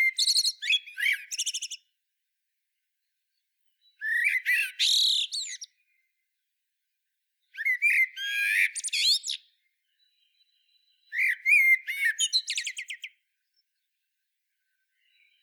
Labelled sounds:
Common Blackbird (Turdus merula)
- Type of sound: song